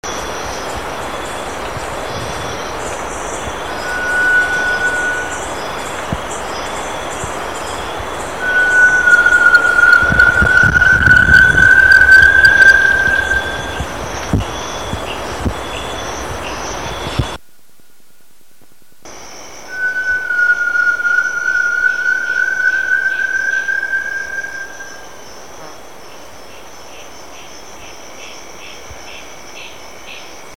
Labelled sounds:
Variegated Tinamou (Crypturellus variegatus)
- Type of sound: song
- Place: Caserio Primavera, Cord. Vaquero, San Martin, Peru
- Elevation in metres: 850
- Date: 2005-07-29 16:30
- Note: ID not certain, based on comparison with xc707. 2nd song cut in half